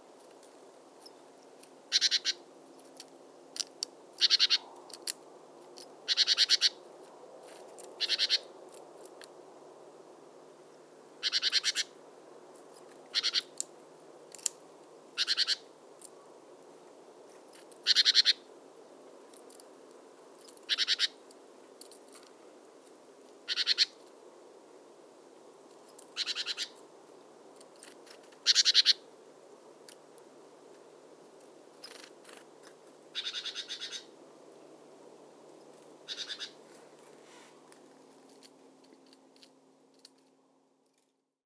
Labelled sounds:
Great Tit (Parus major)
- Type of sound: call